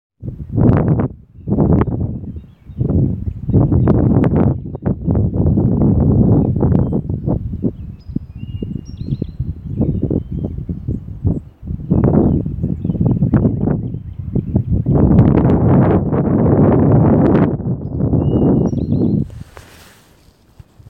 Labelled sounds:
Eastern Towhee (Pipilo erythrophthalmus)
- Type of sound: song
- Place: Worth (near Madrid), Boone County, Iowa, United States
- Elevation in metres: 300
- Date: 2018-04-14 18:00
- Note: It was windy unfortunately. Bird was singing constantly for several minutes. The song is captured at ~0:08 and 0:17 and consists of a pit-woo, with woo descending, followed by 3 fast notes, or trill